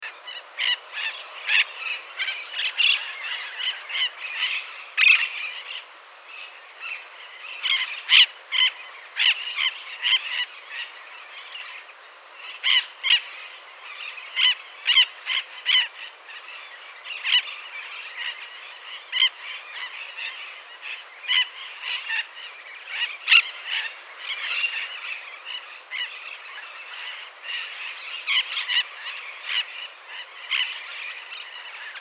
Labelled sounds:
Slender-billed Parakeet (Enicognathus leptorhynchus)
- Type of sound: call
- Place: 30 km south of Chonchi, Chiloe, X Region, Chile
- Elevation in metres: 150
- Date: 2010-02-07 16:55